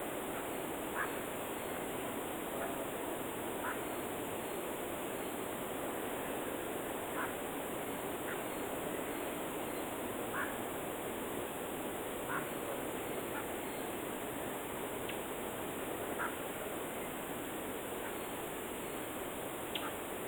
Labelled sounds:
Olive-flanked Ground Robin (Cossypha anomala)
- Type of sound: call
- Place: Dibililo camp, Mafwemiro forest, Mpwapwa, Dodoma Region, Tanzania
- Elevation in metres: 1972
- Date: 2019-06-10 07:24